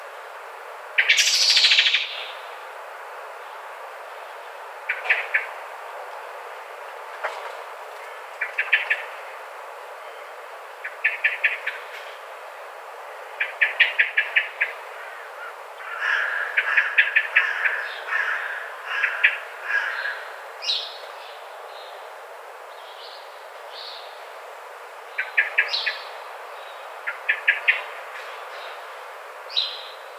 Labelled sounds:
Common Blackbird (Turdus merula)
- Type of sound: alarm call
- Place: Augsburg, Vogelmauer 13, Germany
- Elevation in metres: 480
- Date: 2016-01-06 10:00